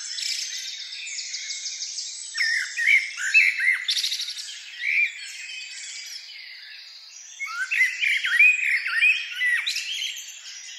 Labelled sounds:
Common Blackbird (Turdus merula)
- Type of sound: song